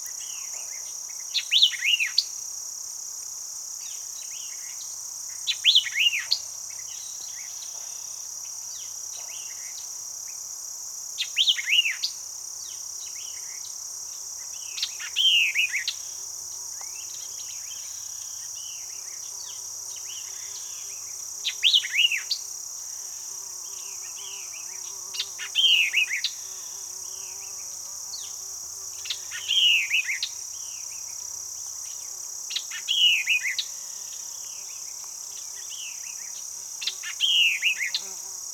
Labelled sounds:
White-eyed Vireo (Vireo griseus)
- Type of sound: song
- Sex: male
- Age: adult
- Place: Pleasant Creek Wildlife Management Area, Taylor County, West Virginia, United States
- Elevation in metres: 400
- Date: 2023-08-30 08:30
- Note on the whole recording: About 10m away in scrubby secondary forest